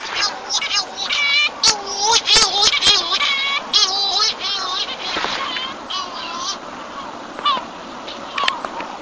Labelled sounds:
Cory's Shearwater (Calonectris borealis)
- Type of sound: song
- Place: São Pedro (near Peniche), Leiria, Portugal
- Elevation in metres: 10
- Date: 2018-07-20 23:00
- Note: With Lucía Soliño